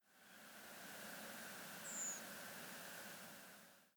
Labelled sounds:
Redwing (Turdus iliacus)
- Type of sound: flight call, nocturnal flight call
- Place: Tychy Hetmańska (near Tychy), Tychy, śląskie, Poland
- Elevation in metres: 260
- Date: 2019-11-13 00:29
- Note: Nocturnal recording in the city, high pass filter 4000 Hz 6 dB, ZOOM H1n